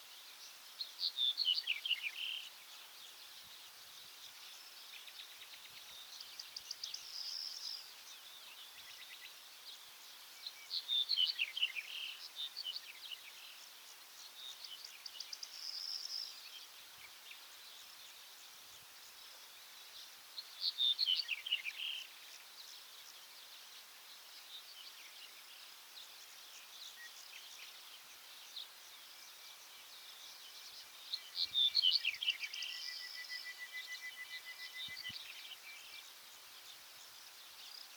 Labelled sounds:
Black-headed Bunting (Emberiza melanocephala)
- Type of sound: song
- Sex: male
- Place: Kayapa Çamlık Mahallesi, Nilüfer, Bursa, Turkey
- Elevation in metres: 90
- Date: 2016-05-21 10:30
- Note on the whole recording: Natural vocalizations Recorded using Nokia Lumia 635 with Audio Recorder HiFi app; edited with Audacity: high-pass filter and volume amplification Overcast skies, light wind from the west, 19°C